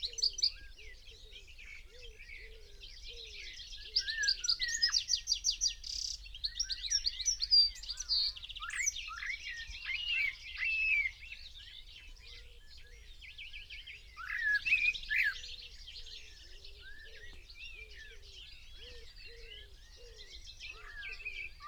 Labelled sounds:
European Goldfinch (Carduelis carduelis)
- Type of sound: song